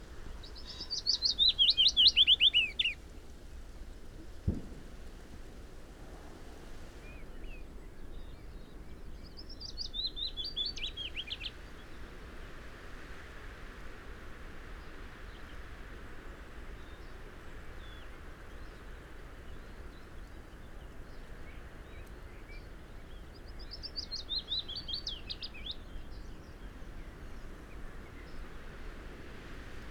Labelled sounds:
Willow Warbler (Phylloscopus trochilus)
- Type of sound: song
- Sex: male
- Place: Ryedale District (near West Lutton), North Yorkshire, England, United Kingdom
- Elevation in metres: 100
- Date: 2015-05-12 07:20
- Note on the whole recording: Willow warbler song ... not filtered ... parabolic ... recorded close to nest site ... windy